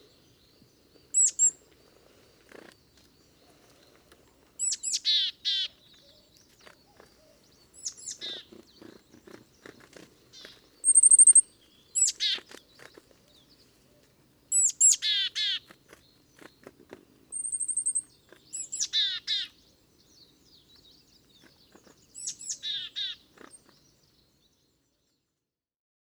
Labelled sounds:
Willow Tit (Poecile montanus)